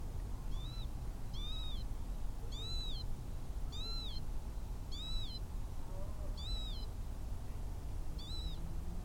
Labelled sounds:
Northern Lapwing (Vanellus vanellus)
- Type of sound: nocturnal flight call
- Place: bernissart, Belgium
- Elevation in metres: 20
- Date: 2020-08-14 22:30
- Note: This recording is the same bird as XC584344 but recorded with ZOOM H5 (Gain at level 5) for comparaison with Audiomoth. Not edited recording